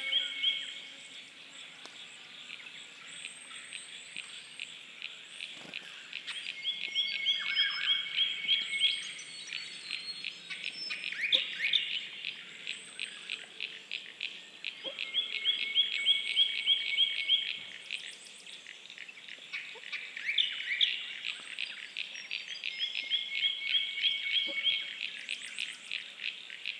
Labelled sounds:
Spotted Quail-thrush (Cinclosoma punctatum)